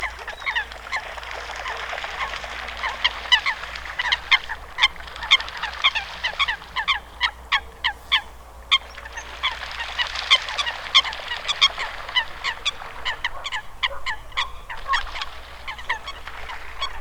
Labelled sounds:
Eurasian Coot (Fulica atra)
- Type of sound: call
- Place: Pignola, Provincia di Potenza, Basilicata, Italy
- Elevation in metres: 750
- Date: 2016-03-05 09:30